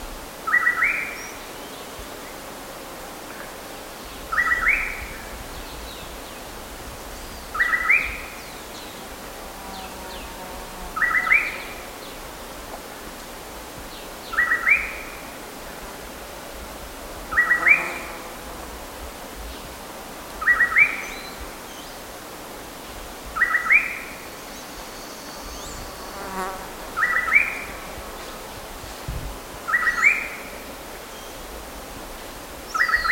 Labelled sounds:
Fülleborn's Boubou (Laniarius fuelleborni)
- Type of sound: call